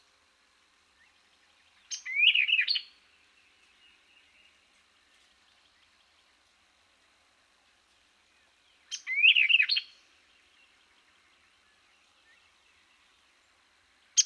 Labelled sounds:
White-eyed Vireo (Vireo griseus)
- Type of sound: song